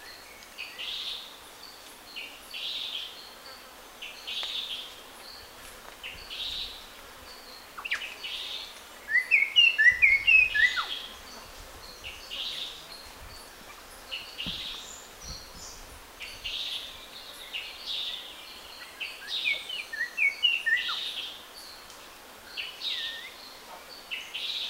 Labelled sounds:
Lesser Vasa Parrot (Coracopsis nigra)
- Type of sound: song